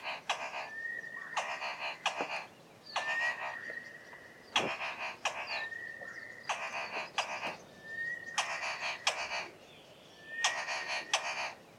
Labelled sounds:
Southern Boubou (Laniarius ferrugineus)
- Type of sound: call
- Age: adult
- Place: Makana Local Municipality (near Makhanda), Western District, Eastern Cape, South Africa
- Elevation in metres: 240
- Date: 2021-10-02 07:30
- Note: Boubou heard making the 'car starting' call from bushes on the roadside in the early morning in spring